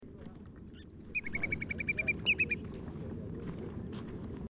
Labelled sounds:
Common Redshank (Tringa totanus)
- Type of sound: flight call
- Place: Jazan-shoreline south of Heritage Village, Saudi Arabia
- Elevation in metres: 0
- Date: 2022-08-20 09:30